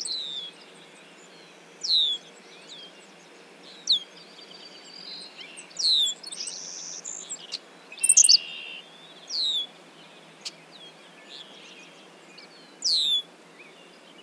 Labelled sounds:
Henslow's Sparrow (Centronyx henslowii)
- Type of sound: song